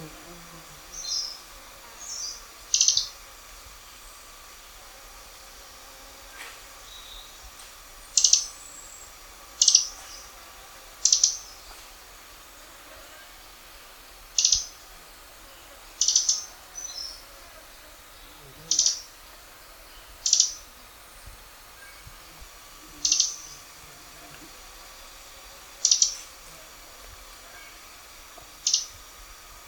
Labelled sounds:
Sapphire Flycatcher (Ficedula sapphira)
- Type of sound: call
- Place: Doi Lang West Slope, Doi Pha Hom Pok National Park, Fang, Chiang Mai, Thailand
- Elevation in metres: 1700
- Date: 2019-11-29 08:00